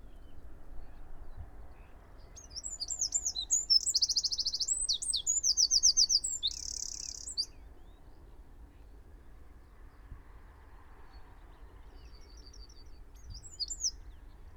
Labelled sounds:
Eurasian Wren (Troglodytes troglodytes)
- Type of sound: song